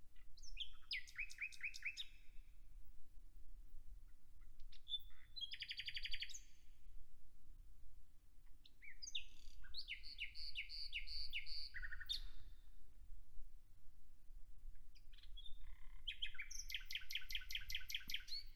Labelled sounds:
Common Nightingale (Luscinia megarhynchos)
- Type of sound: song